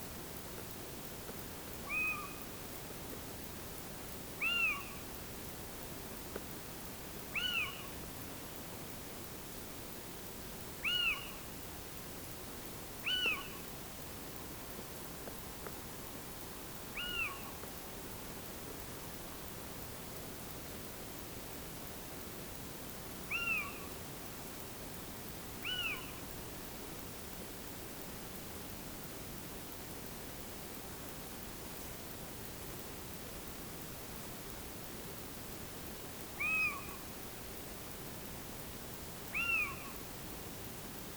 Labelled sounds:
Little Owl (Athene noctua)
- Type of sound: alarm call, call, various calls
- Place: Chavenay, Yvelines, Île-de-France, France
- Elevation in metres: 80
- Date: 2020-05-05 02:00